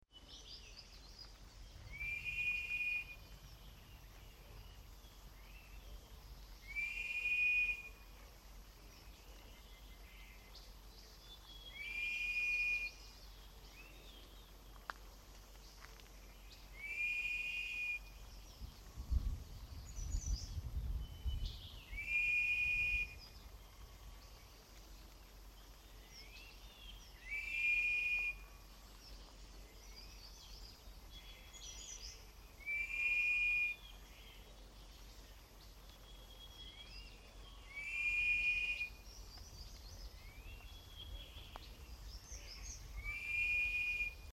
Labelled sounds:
Green Cochoa (Cochoa viridis)
- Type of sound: call
- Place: Lolegaon Road, Kalimpong W.B., India
- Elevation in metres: 1000
- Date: 2016-05-24 07:15